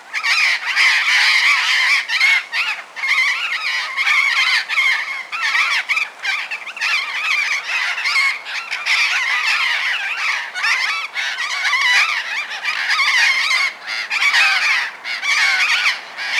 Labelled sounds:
Burrowing Parrot (Cyanoliseus patagonus)